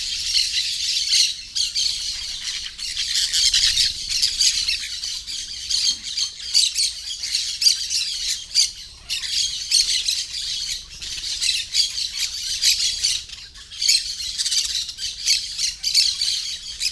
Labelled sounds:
Yellow-chevroned Parakeet (Brotogeris chiriri)
- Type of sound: song